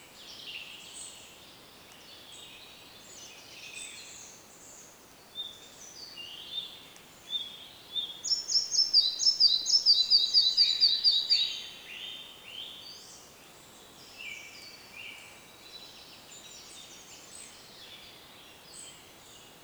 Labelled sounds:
Red-breasted Flycatcher (Ficedula parva)
- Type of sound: song